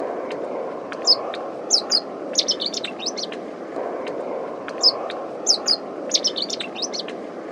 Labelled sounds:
Cetti's Warbler (Cettia cetti)
- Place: Venezia, Città Metropolitana di Venezia, Veneto, Italy
- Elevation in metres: 0
- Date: 2022-10-12 09:30